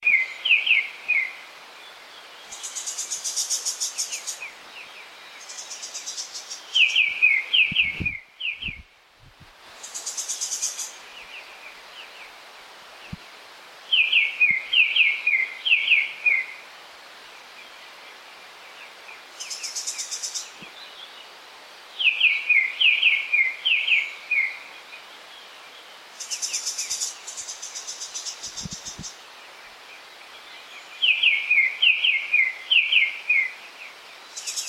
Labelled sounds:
Red-crowned Ant Tanager (Habia rubica)
- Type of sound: call, song
- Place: Parque Nacional Sierra de Agalta, sector Talgua, Olancho, Honduras
- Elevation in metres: 650
- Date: 2014-07-27 05:30